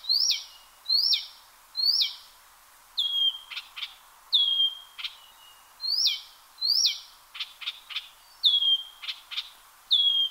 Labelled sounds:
Blyth's Reed Warbler (Acrocephalus dumetorum)